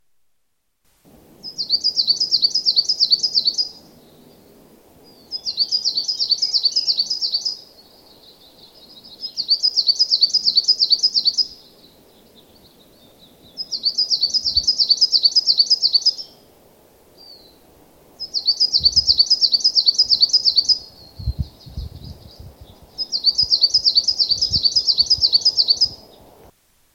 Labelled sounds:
Coal Tit (Periparus ater)
- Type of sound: song
- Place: Skövde, Skövde Municipality, Västra Götaland County, Sweden
- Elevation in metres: 240
- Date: 2023-04-28 11:00